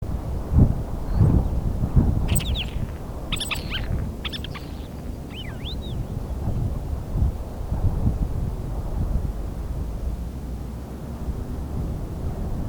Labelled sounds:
Isabelline Wheatear (Oenanthe isabellina)
- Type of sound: song
- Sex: male
- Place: Belogorki, Kamyshinskiy rayon, Volgogradskaya oblast', Russian Federation
- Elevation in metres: 90
- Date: 2017-04-12 13:30